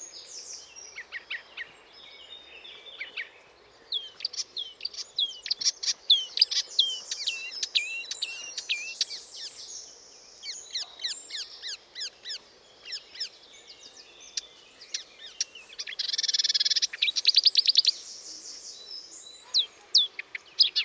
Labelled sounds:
Marsh Warbler (Acrocephalus palustris)
- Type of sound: song